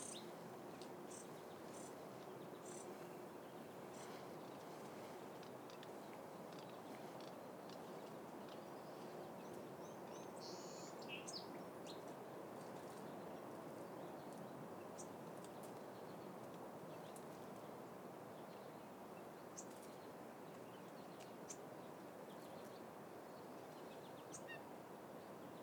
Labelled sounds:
Wrentit (Chamaea fasciata)
- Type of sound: song